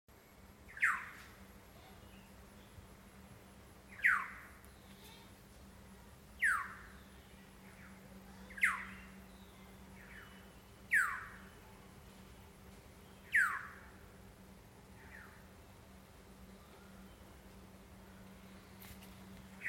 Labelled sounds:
Black-hooded Oriole (Oriolus xanthornus)
- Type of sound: call
- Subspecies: xanthornus
- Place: Lucknow, Lucknow, Uttar Pradesh, India
- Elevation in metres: 120
- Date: 2017-12-23 16:25